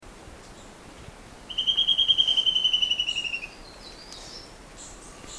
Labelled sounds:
Rufous-backed Antvireo (Dysithamnus xanthopterus)
- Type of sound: song
- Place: Itatiaia, Brazil
- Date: 2011-05-16